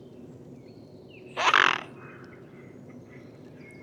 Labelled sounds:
Mute Swan (Cygnus olor)
- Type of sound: call
- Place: Le Val-Larrey, Côte-d'Or, Bourgogne-Franche-Comté, France
- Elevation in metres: 300
- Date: 2022-02-28 09:55